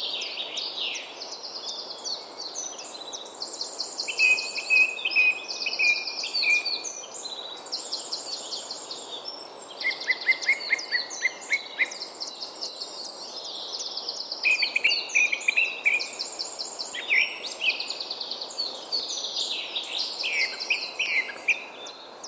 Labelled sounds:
Song Thrush (Turdus philomelos)
- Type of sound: song